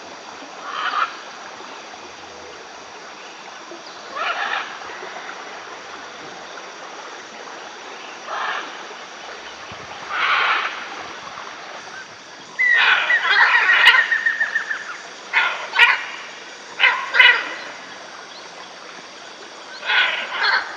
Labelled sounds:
Scarlet Macaw (Ara macao)